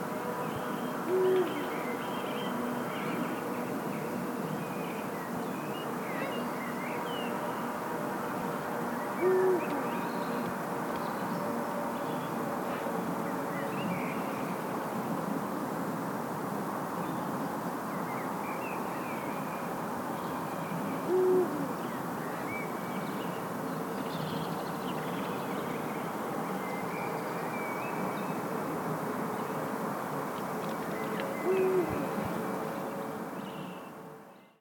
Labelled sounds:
Eurasian Eagle-Owl (Bubo bubo)
- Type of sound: song
- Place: Reutigen, Niedersimmental, Bern, Switzerland
- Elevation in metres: 650
- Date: 2021-03-03 18:30